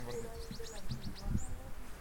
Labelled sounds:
Hooded Mountain Tanager (Buthraupis montana)
- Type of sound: flight call
- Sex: male
- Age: adult
- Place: Reserva Guaquira, Vereda Pueblo Nuevo, Ubaque, Cundinamarca, Colombia
- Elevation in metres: 2800
- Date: 2020-01-06 15:30
- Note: Three individuals flying in forest edge of high andean forest. This cut is from one male